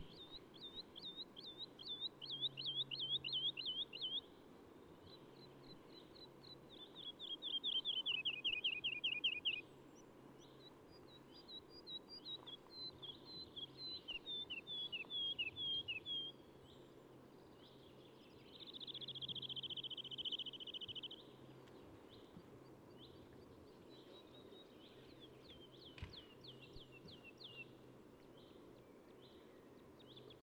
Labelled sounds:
Woodlark (Lullula arborea)
- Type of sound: song